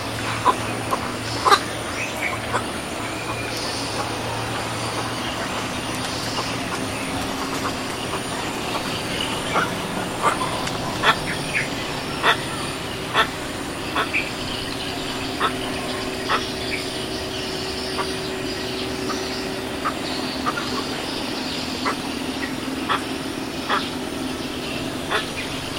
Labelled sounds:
White-breasted Waterhen (Amaurornis phoenicurus)
- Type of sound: call
- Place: Kuala Gula, Krian, Perak, Malaysia
- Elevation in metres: 0
- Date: 2013-09-02 08:30